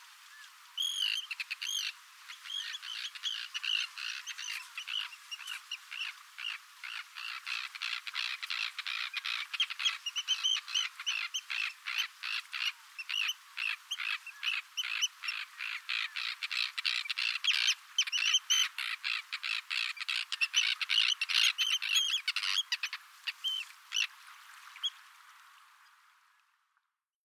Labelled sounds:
Arctic Tern (Sterna paradisaea)
- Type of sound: call